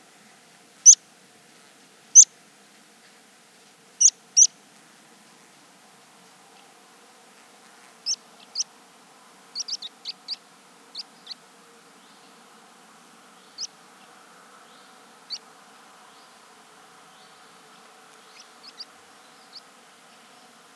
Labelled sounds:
Meadow Pipit (Anthus pratensis)
- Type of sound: flight call
- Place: Forêt de Sénart (near Montgeron), Essonne, Île-de-France, France
- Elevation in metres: 90
- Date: 2013-09-19 09:28